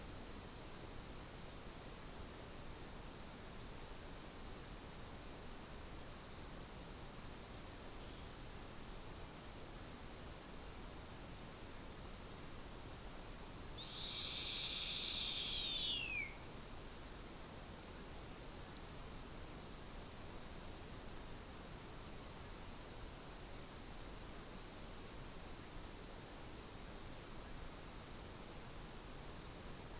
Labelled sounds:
Tawny Fish Owl (Ketupa flavipes)
- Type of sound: call
- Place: Wangdue Phodrang, Bhutan
- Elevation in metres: 1300
- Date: 2017-02-28 22:00
- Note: This recording came from a Static-Sensor placed at a site near Ada Lake, Lomtshokha, Tsirang, Bhutan (precise co-ords currently unavailable) Not Filtered Time of day may be GMT A nocturnal, maybe barn owl?